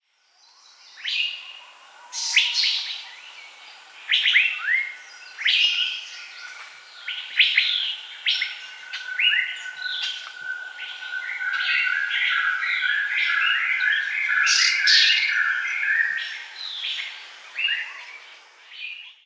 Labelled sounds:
Green-legged Partridge (Tropicoperdix chloropus)
- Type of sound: duet, song
- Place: Tambon Hin Tung, Amphoe Mueang Nakhon Nayok, Chang Wat Nakhon Nayok, Thailand
- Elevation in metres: 750
- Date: 2019-03-21 09:00